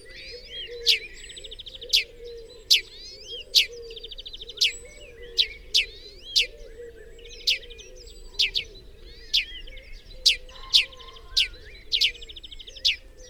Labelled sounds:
Eurasian Tree Sparrow (Passer montanus)